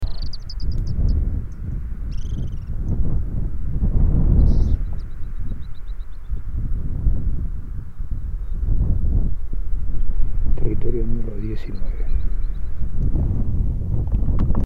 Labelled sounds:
Buff-winged Cinclodes (Cinclodes fuscus)
- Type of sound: call
- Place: Reserva 25 de Mayo (El Calafate), Santa Cruz, Argentina
- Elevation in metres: 800
- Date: 2016-12-12 00:00
- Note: López-Lanús (2019) Buff-winged Cinclodes. BLL493/29 (TDA)